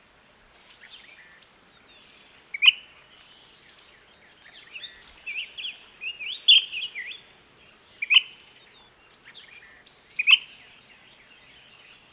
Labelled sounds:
Ash-throated Flycatcher (Myiarchus cinerascens)
- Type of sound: call